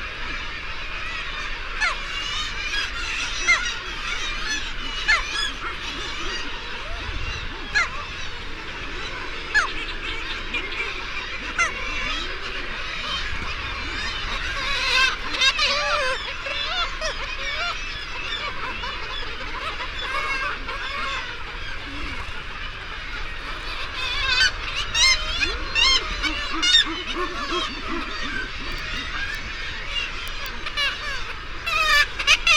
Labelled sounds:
Black-legged Kittiwake (Rissa tridactyla)